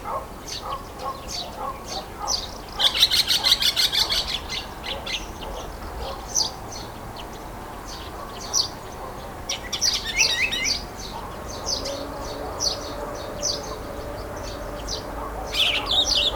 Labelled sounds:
Daurian Starling (Agropsar sturninus)